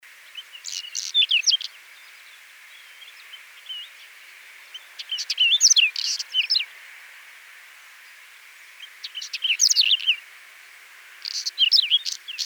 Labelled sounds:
Whinchat (Saxicola rubetra)
- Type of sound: song
- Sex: male
- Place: Pomiechówek (near Pomiechowo), Nowy Dwór Mazowiecki County, Masovian Voivodeship, Poland
- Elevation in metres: 70
- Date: 2013-04-24 19:20